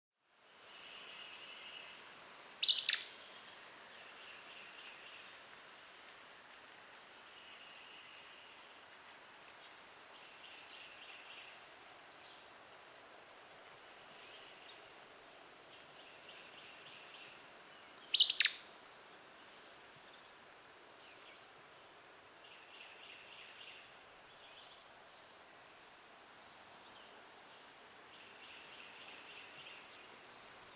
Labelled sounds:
Acadian Flycatcher (Empidonax virescens)
- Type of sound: call, song
- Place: Lost Maples State Natural Area, Texas, United States
- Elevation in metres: 700
- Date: 2015-05-07 07:16
- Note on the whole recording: not seen well enough to ID by sight calls at 1:52 after flying further away and landing